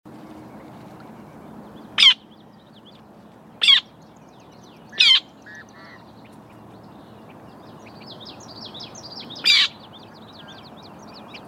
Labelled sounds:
Virginia Rail (Rallus limicola)
- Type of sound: alarm call
- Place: Revelstoke, Columbia-Shuswap, British Columbia, Canada
- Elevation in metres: 440
- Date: 2017-06-28 08:00
- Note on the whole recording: Calls of birds around a nest